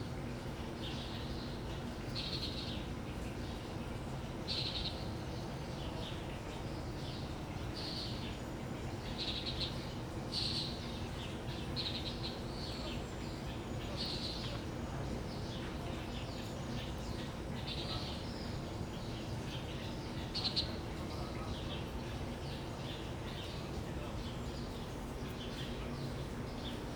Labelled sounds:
Antillean Nighthawk (Chordeiles gundlachii)
- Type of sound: call